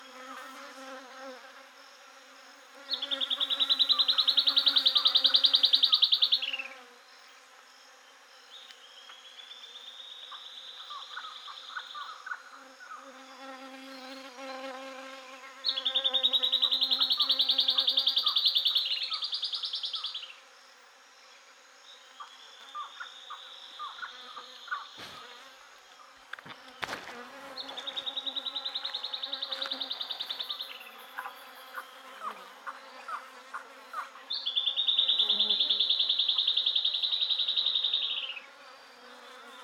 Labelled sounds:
Silvered Antbird (Sclateria naevia)
- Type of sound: duet, song
- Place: North of Los Indios, Federico Roman, Pando Department, Bolivia
- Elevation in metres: 150
- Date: 2021-08-29 06:49